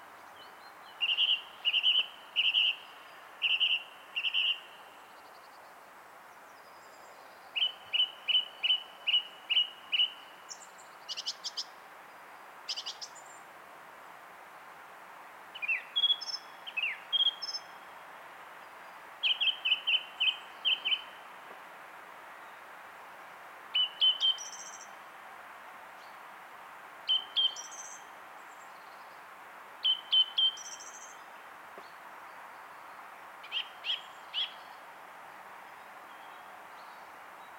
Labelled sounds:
Song Thrush (Turdus philomelos)
- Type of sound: song